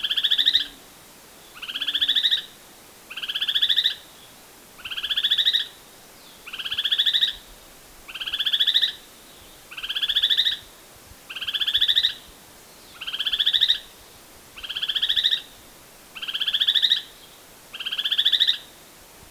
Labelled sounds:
Perija Tapaculo (Scytalopus perijanus)
- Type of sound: song